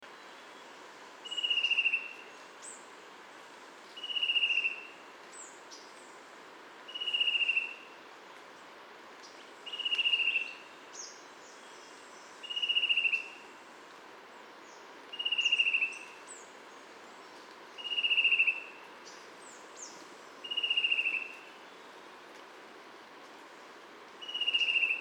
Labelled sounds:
Chestnut-breasted Cuckoo (Cacomantis castaneiventris)
- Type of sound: song
- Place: Arfak Mountains, Vogelkop, Papua, Indonesia
- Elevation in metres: 1400
- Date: 2014-12-25 08:05